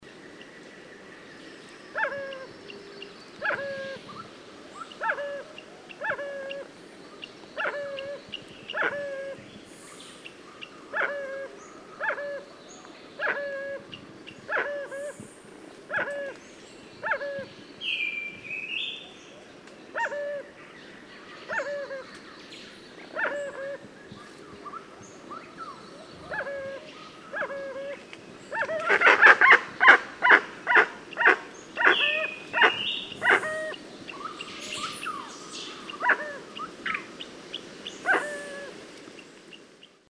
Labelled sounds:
Dusky-legged Guan (Penelope obscura)
- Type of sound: alarm call
- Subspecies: bronzina
- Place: Parque Estadual Intervales. Barra Grande, Brazil
- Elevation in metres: 800
- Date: 2003-10-30 09:33
- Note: Montane forest. Single bird, disturbed by my approach. It remained perched beside the track for two or three minutes, calling quietly, with an occasional bout of loud cries, before flying off